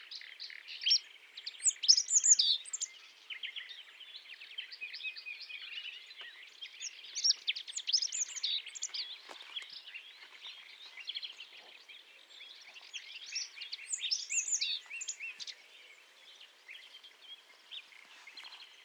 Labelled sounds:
Rock Bunting (Emberiza cia)
- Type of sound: song